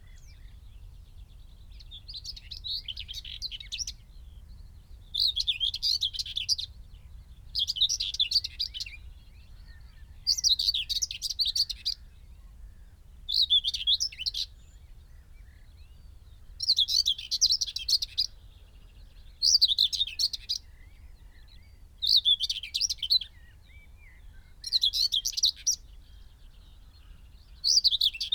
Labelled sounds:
Common Whitethroat (Curruca communis)
- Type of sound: song
- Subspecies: communis
- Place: Ryedale District (near Helperthorpe), North Yorkshire, England, United Kingdom
- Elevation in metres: 80
- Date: 2022-06-13 06:07